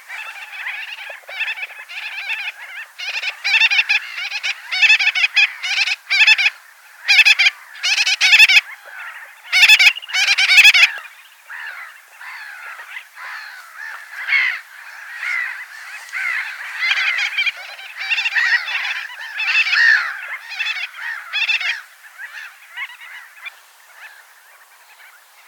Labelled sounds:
Gull-billed Tern (Gelochelidon nilotica)
- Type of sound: flight call